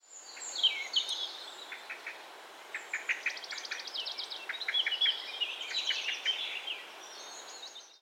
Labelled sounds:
Common Blackbird (Turdus merula)
- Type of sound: call
- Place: Gatuzières, Lozère, Occitanie, France
- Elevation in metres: 800
- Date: 2020-06-27 07:00